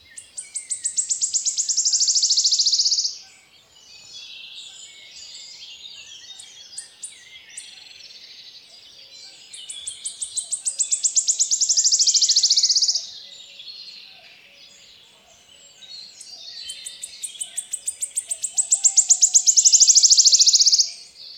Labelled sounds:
Wood Warbler (Phylloscopus sibilatrix)
- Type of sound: song
- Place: Essen, Antwerpen, Vlaanderen, Belgium
- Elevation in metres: 40
- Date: 2020-05-16 00:00